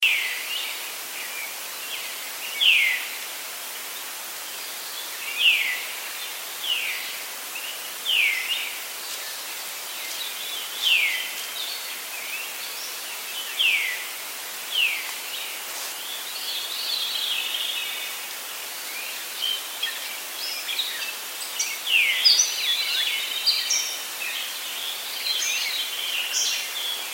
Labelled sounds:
Veery (Catharus fuscescens)
- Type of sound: call, song
- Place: Martin Hugh Macguire Hemlocks BCA, Clarence Fahnestock Memorial SP, New York, United States
- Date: 2013-06-22 5:10